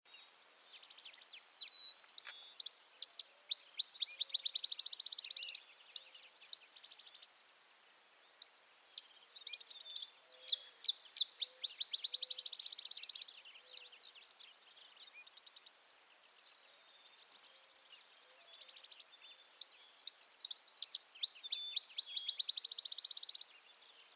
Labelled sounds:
Botteri's Sparrow (Peucaea botterii)
- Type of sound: song
- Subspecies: arizonae
- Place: Buenos Aires National Wildlife Refuge, Pima County, Arizona, United States
- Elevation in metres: 1000
- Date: 2010-08-11 05:40
- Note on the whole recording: Individual No 3, 1st cut, near sunrise